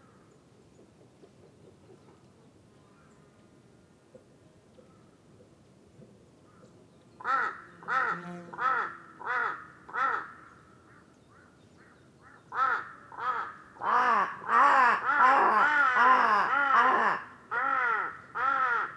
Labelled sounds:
Large-billed Crow (Corvus macrorhynchos)
- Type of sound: call